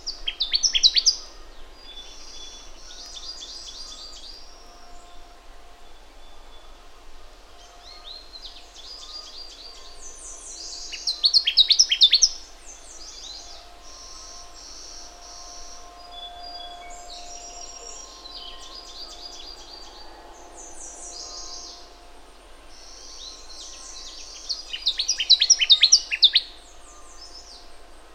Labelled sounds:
Connecticut Warbler (Oporornis agilis)
- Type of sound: song